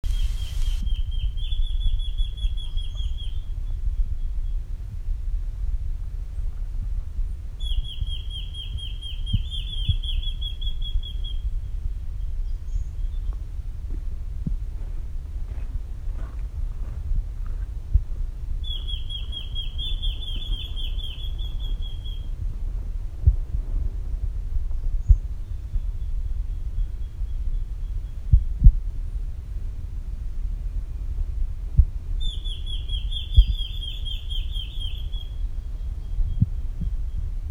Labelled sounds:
Zeledon's Antbird (Percnostola zeledoni)
- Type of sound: song
- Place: University of Georgia, Costa Rica
- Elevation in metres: 1100
- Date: 2017-11-17 15:00